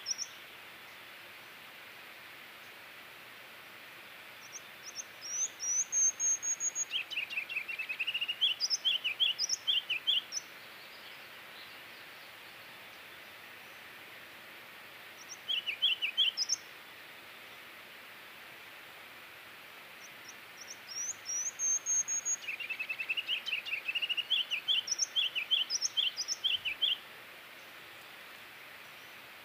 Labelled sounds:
Ruby-crowned Kinglet (Corthylio calendula)
- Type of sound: song